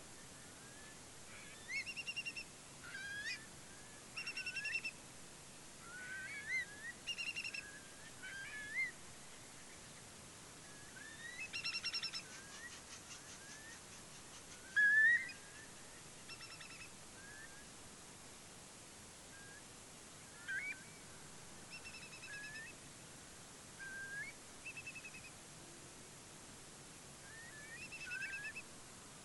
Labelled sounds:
Eurasian Curlew (Numenius arquata)
- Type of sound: nocturnal flight call